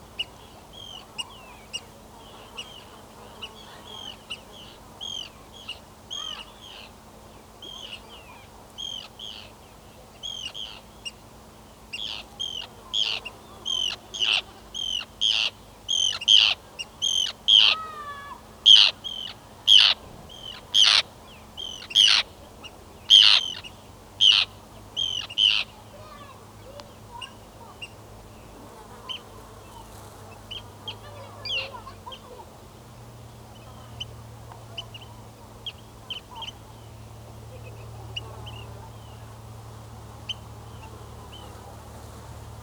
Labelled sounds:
Arctic Tern (Sterna paradisaea)
- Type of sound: flight call
- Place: Flatey Island, Iceland
- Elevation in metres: 0
- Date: 2018-07-17 12:00